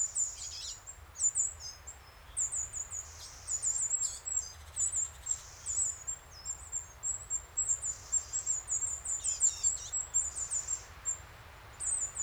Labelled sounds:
Coal Tit (Periparus ater)